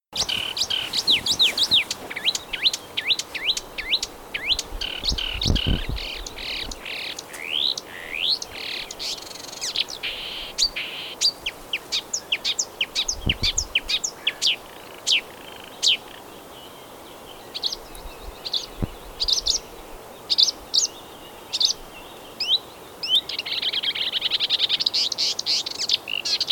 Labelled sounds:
Marsh Warbler (Acrocephalus palustris)
- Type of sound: song
- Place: Ingarvsdammen, Falun, Dalarna, Sweden
- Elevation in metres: 140
- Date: 2019-05-31 06:10
- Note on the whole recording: HP-filtered at 200 Hz